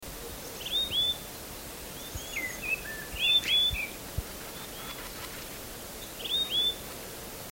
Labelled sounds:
Long-tailed Minivet (Pericrocotus ethologus)
- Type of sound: song
- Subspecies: ethologus
- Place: Wutai Shan, Shanxi province, China
- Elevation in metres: 1800
- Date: 2006-05-14 08:00